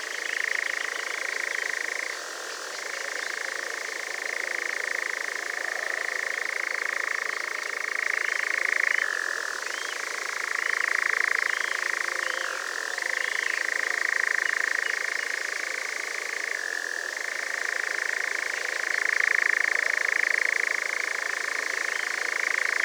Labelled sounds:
European Nightjar (Caprimulgus europaeus)
- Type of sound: song